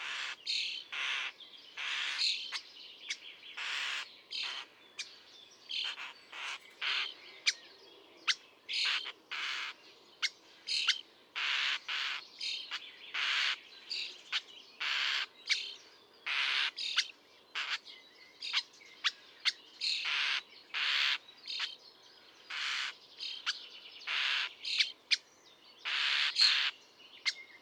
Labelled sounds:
Common Starling (Sturnus vulgaris)